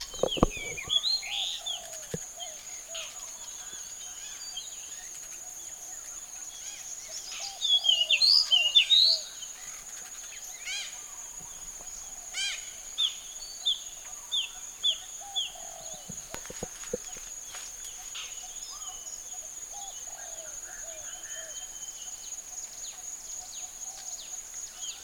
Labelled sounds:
Pied Bush Chat (Saxicola caprata)
- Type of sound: song
- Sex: female
- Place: Tmatboey Ibis Roosting Aeea, Cambodia
- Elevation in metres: 60
- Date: 2023-12-17 09:00
- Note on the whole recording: Recorded with my ZOOM H5 Handy Recorder and High Pass Filter applied with Audacity. Female sitting in a tree in front of me singing. We can hear the Red-breasted Parakeet in the background. One male landing in the tree, but the interest is at least to say "cool" from the male. The male takes off to the next tree and the female is soon following. Listen to recording: XC856056